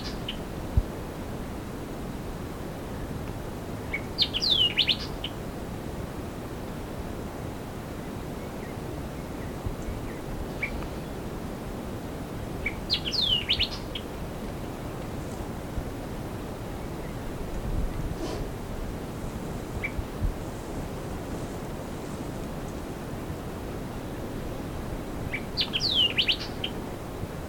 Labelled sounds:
White-eyed Vireo (Vireo griseus)
- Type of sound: song